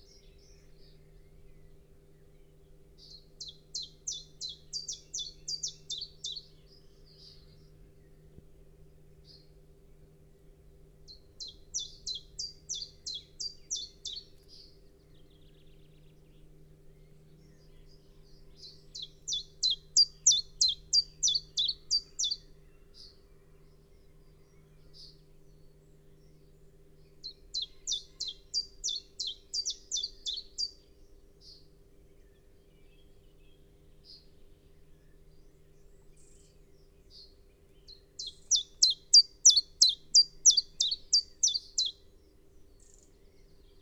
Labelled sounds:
Common Chiffchaff (Phylloscopus collybita)
- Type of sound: song